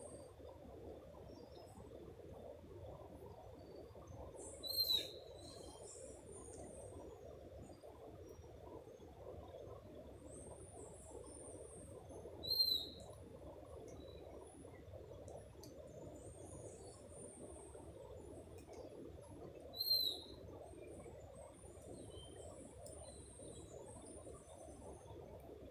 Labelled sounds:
Hooded Antpitta (Grallaricula cucullata)
- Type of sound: song